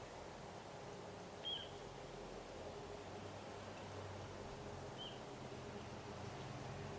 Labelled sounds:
Little Ringed Plover (Charadrius dubius)
- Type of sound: flight call, nocturnal flight call
- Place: Bidasoaldea (near Hondarribia), Gipuzkoa, Euskadi, Spain
- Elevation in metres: 10
- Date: 2021-04-23 23:30